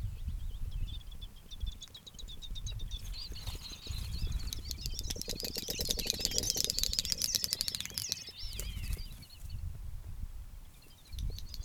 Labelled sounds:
Great Snipe (Gallinago media)
- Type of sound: song